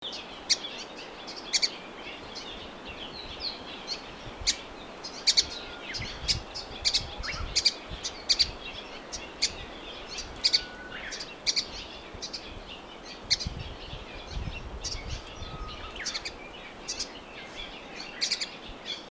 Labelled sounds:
Maui Alauahio (Paroreomyza montana)
- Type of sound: call
- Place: Waikamoi Reserve, Haleakala, Maui Island, Hawaii, United States
- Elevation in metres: 1850
- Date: 2010-06-23